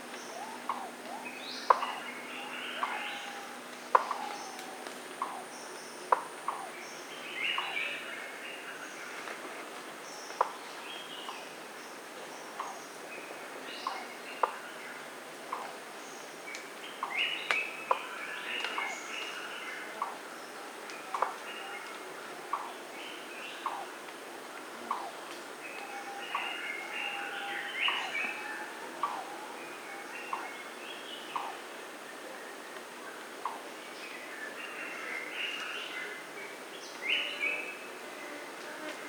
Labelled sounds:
Red-billed Malkoha (Zanclostomus javanicus)